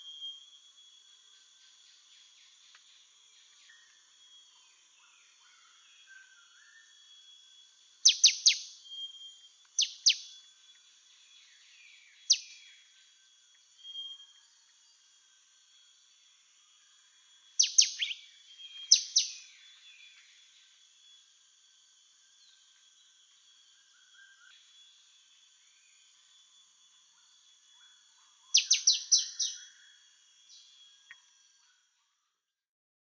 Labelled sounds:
Purple-naped Sunbird (Kurochkinegramma hypogrammicum)